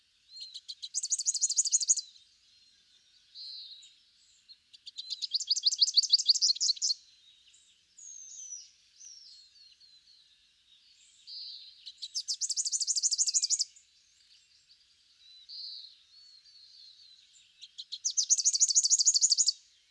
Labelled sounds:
Rufous-capped Warbler (Basileuterus rufifrons)
- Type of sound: song
- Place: San Pablo Etla, Oaxaca, Mexico
- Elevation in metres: 1700
- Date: 2021-05-21 07:00